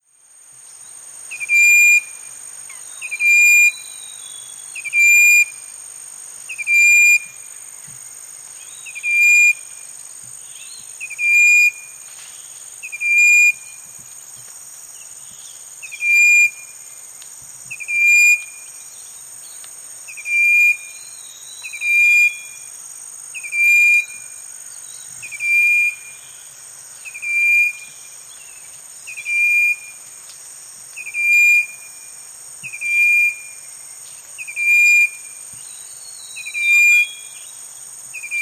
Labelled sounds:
Striped Wren-Babbler (Kenopia striata)
- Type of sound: song
- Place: Mersing (near Endau), Johor, Malaysia
- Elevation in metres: 10
- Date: 2018-03-10 11:30